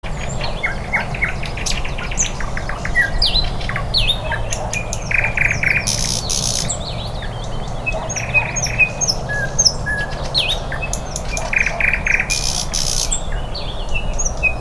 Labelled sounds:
Thrush Nightingale (Luscinia luscinia)
- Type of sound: song
- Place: Moskakasy, Morgaushskiy rayon, Chuvashia, Russian Federation
- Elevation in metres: 180
- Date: 2016-05-15 19:30